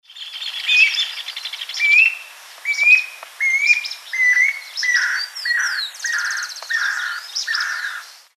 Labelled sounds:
Guira Cuckoo (Guira guira)
- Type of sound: song
- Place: Saladillo, Buenos Aires, Argentina